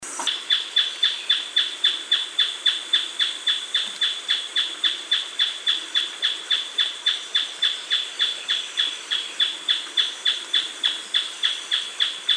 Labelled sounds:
Diamantina Tapaculo (Scytalopus diamantinensis)
- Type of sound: song
- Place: Chapada Diamantina. Lençóis/Capão trail, Brazil
- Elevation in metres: 750
- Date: 2004-03-30 08:26
- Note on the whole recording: In a wooded gulley. After playback. Missing the first notes